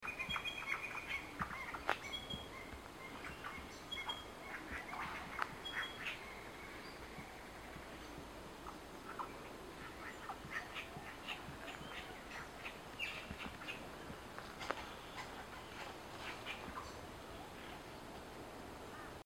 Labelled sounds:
Eastern Whipbird (Psophodes olivaceus)
- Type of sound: call
- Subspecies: olivaceus
- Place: Terranora, Tweed Shire Council, New South Wales, Australia
- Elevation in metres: 10
- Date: 2014-06-30 07:45
- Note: A bird calling from scrub. Sounds a bit like a bowerbird to me